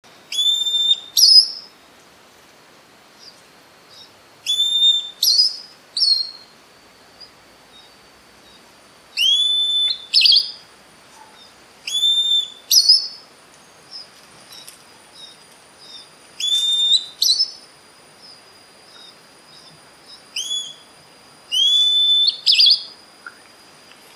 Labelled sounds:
Rusty-margined Flycatcher (Myiozetetes cayanensis)
- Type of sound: call, song
- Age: juvenile
- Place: Alta Floresta Eventos - Av. Samambaia Campus UFGO. Goiânia-GO, Brazil
- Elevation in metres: 800
- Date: 2018-05-21 14:18
- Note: Os filhotes estavam dentro do ninho pedindo comida aos adultos